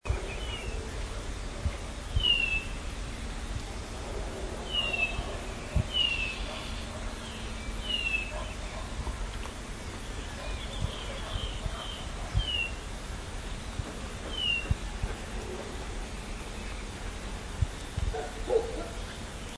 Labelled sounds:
Blue-naped Chlorophonia (Chlorophonia cyanea)
- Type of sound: call
- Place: Taquaril - Petrópolis - RJ, Brazil
- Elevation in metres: 1000
- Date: 2006-09-28 13:00